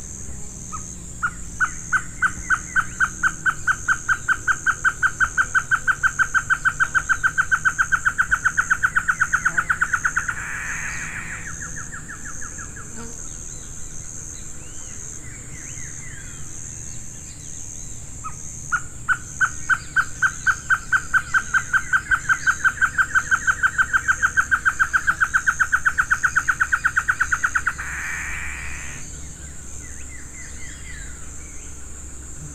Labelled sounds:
Great Antshrike (Taraba major)
- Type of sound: song